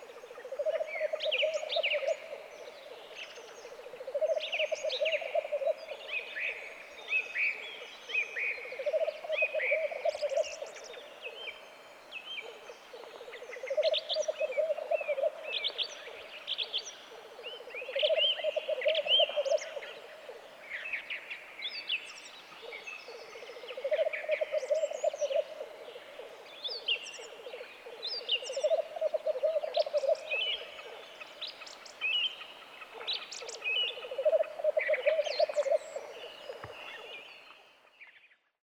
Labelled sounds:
Black Grouse (Lyrurus tetrix)